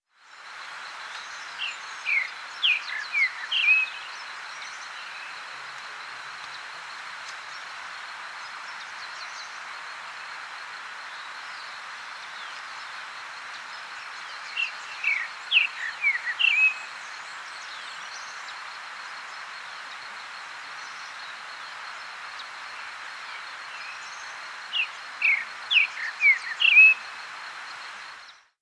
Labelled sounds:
Streaked Saltator (Saltator striatipectus)
- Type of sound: song
- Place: Pedro Ruiz area, Amazonas, Peru
- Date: 2008-01-06 06:50
- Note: ID certainty 100%. (Archiv. tape 527 side A track 6 seq. A)